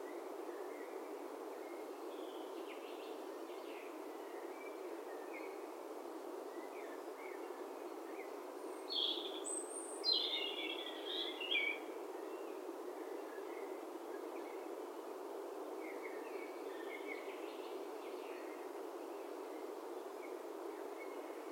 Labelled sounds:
European Robin (Erithacus rubecula)
- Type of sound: song